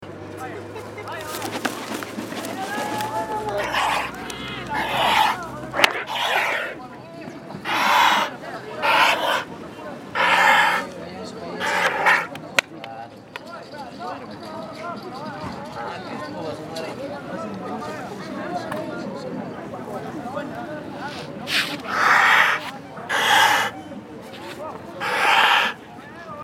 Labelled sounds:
Peruvian Pelican (Pelecanus thagus)
- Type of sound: bill snap, call, hiss
- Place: Paracas peninsula, Ica, Peru
- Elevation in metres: 220
- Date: 2016-12-07
- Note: Wild bird being fed by local fisherman at the beach for the purpose of tourist entertainment